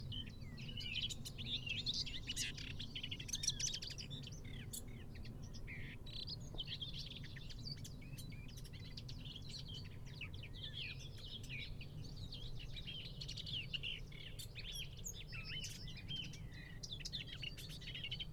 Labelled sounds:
Lesser Whitethroat (Curruca curruca)
- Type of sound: song, subsong
- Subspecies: curruca
- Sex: male
- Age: adult
- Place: Ryedale District (near Weaverthorpe), North Yorkshire, England, United Kingdom
- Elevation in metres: 90
- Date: 2022-04-29 06:20